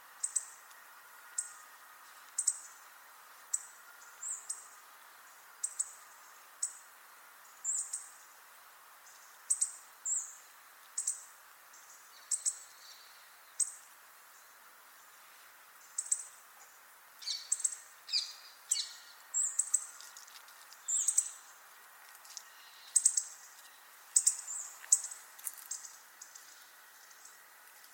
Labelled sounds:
Hawfinch (Coccothraustes coccothraustes)